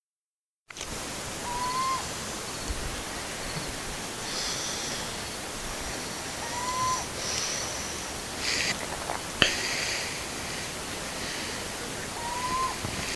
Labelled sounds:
Little Owl (Athene noctua)
- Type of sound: song
- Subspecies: lilith
- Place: Ramat Negev Regional Council, Southern District, Israel
- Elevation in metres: 300
- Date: 2013-02-21 22:30
- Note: Male singing. Poor recording with my phone